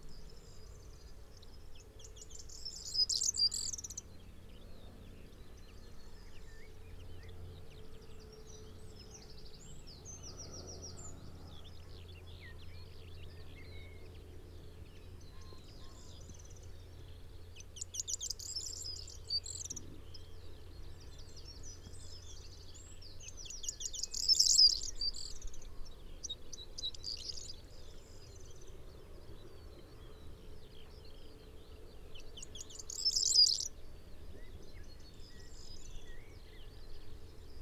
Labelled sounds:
Corn Bunting (Emberiza calandra)
- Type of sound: song